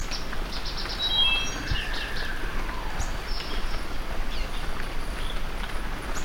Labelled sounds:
Wattled Guan (Aburria aburri)
- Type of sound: song
- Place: Ruta Pachijal, Mindo (near Rancho del Medio), Pichincha, Ecuador
- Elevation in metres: 1600
- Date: 2023-10-25 17:10